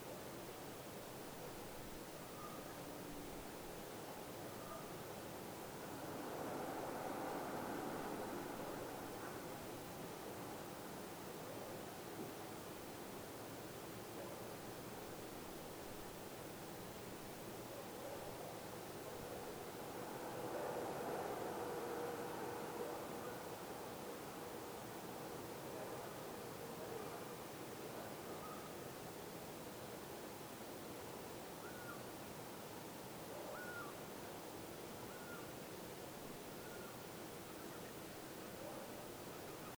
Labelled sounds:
Great Spotted Cuckoo (Clamator glandarius)
- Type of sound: nocturnal flight call